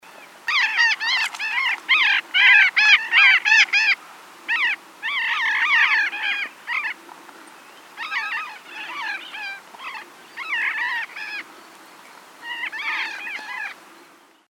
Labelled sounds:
Blue-winged Macaw (Primolius maracana)
- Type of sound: flight call
- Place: Conceicao de Ibitipoca, MG, Brazil
- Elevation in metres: 1200
- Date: 2001-03-15 06:34